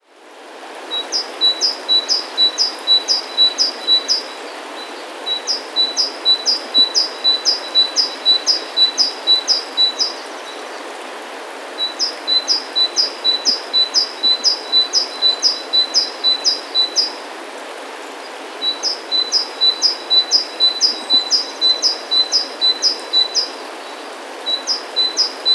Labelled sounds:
Great Tit (Parus major)
- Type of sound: song
- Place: Gmina Kobiór, pszczyński, śląskie, Poland
- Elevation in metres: 240
- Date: 2019-02-17 10:30
- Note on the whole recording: Mixed forest. High pass filter 250 Hz. ZOOM H1